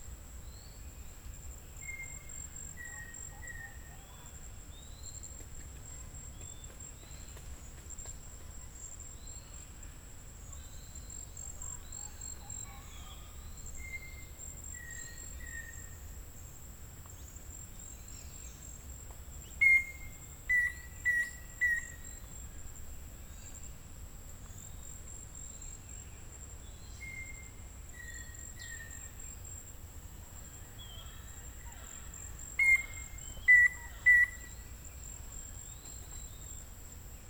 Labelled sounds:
Black-faced Antthrush (Formicarius analis)
- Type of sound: song